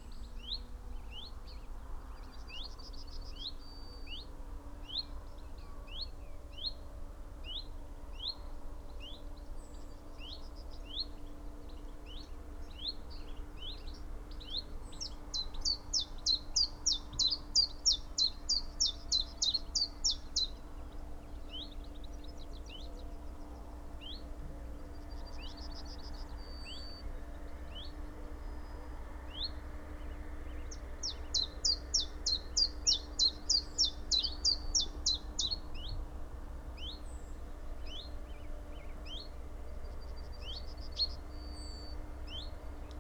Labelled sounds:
Common Chiffchaff (Phylloscopus collybita)